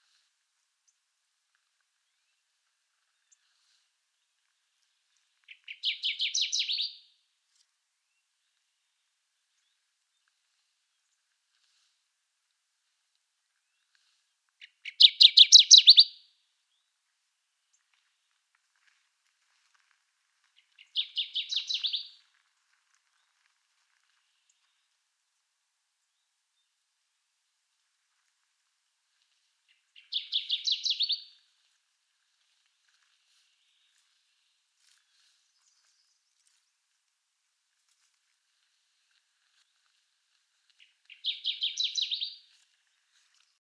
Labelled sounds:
Kirtland's Warbler (Setophaga kirtlandii)
- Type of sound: song